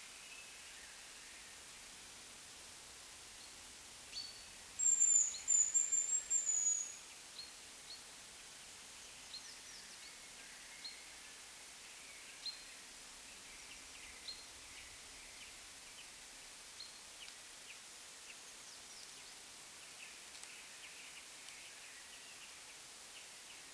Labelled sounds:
Hazel Grouse (Tetrastes bonasia)
- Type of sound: song